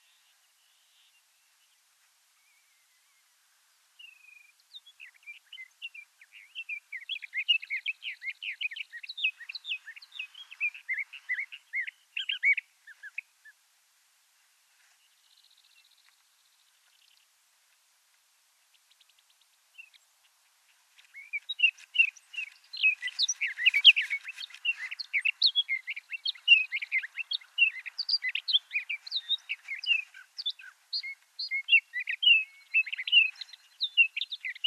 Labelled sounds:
Sage Thrasher (Oreoscoptes montanus)
- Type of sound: song